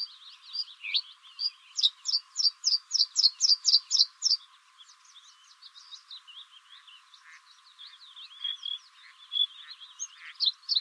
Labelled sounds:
Bluethroat (Luscinia svecica)
- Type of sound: song